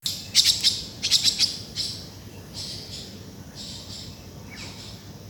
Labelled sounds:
Red-winged Parrot (Aprosmictus erythropterus)
- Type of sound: alarm call
- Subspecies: erythropterus
- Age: adult
- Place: Charles Darwin University, Darwin Municipality, Northern Territory, Australia
- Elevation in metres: 10
- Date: 2021-05-09 08:11
- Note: aerial alarm call given while being chased by a Yellow Oriole